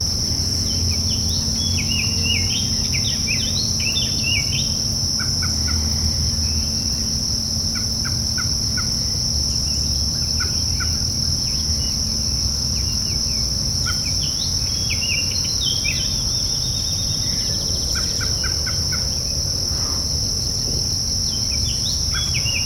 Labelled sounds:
Orchard Oriole (Icterus spurius)
- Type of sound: song
- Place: Kentucky (near Richmond), Madison County, Kentucky, United States
- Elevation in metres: 280
- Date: 2017-06-21 08:30
- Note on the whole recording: Heard singing in trees at the edge of a pasture. Observed two males squabbling over territory